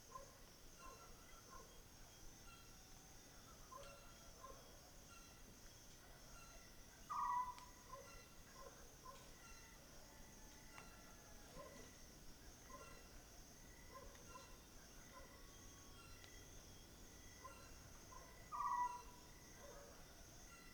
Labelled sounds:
African Scops Owl (Otus senegalensis)
- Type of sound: song